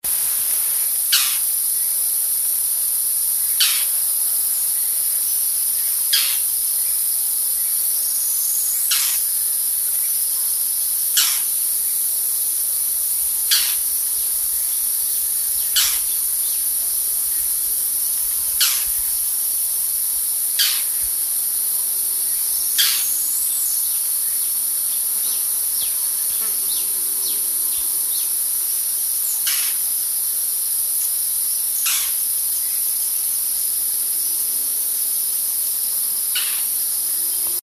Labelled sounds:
Canebrake Groundcreeper (Clibanornis dendrocolaptoides)
- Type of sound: alarm call, call
- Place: Parque Provincial Araucaria, San Pedro, Misiones, Argentina
- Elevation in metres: 550
- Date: 2016-12-02 08:30
- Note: Adult alarming at my presence near nest, about 20ft away. Amplified and high pass filter with Audacity